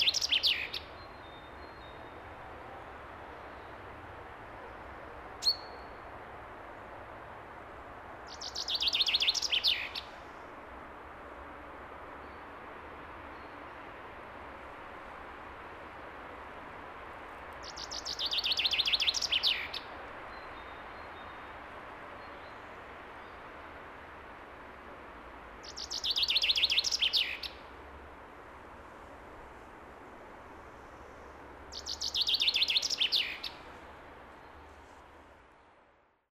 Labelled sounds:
Common Chaffinch (Fringilla coelebs)